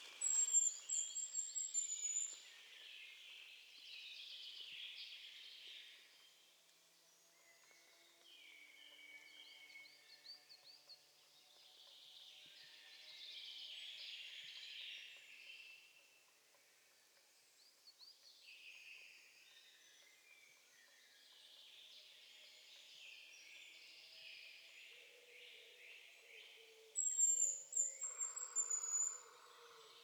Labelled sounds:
Hazel Grouse (Tetrastes bonasia)
- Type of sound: song
- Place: Grande-Rivière Château, Jura, Bourgogne-Franche-Comté, France
- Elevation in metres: 1100
- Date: 2021-04-05 07:00